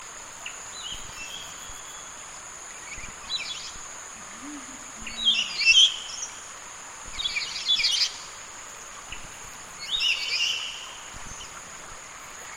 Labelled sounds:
Black-capped Lory (Lorius lory)
- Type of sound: call
- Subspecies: viridicrissalis
- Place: Dabra, Southern Mamberamo basin, Papua, Indonesia
- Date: 2000-09-03 08:30